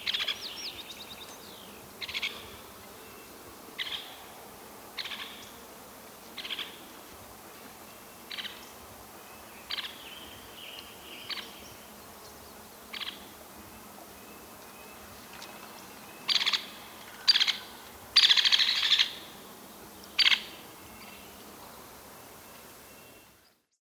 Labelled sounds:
White-headed Woodpecker (Leuconotopicus albolarvatus)